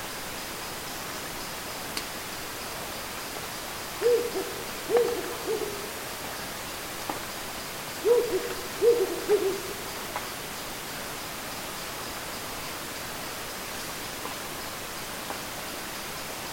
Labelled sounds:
African Wood Owl (Strix woodfordii)
- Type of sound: call